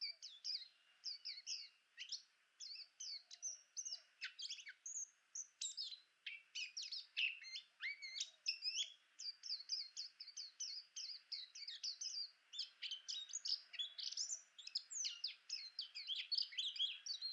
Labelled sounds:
Swinhoe's White-eye (Zosterops simplex)